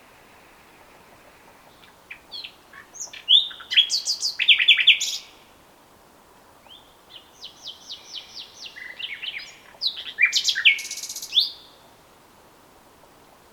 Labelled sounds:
Common Nightingale (Luscinia megarhynchos)
- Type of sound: song